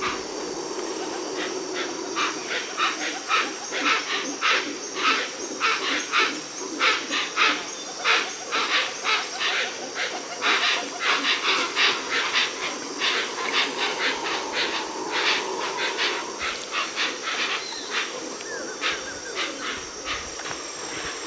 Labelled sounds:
Hoatzin (Opisthocomus hoazin)
- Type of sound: call
- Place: Uarini, State of Amazonas, Brazil
- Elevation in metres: 40
- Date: 2018-04-02 07:30